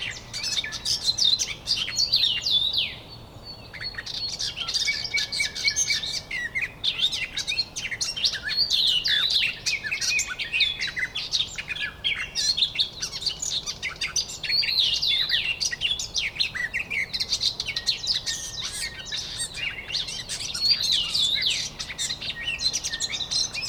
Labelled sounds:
Garden Warbler (Sylvia borin)
- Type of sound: song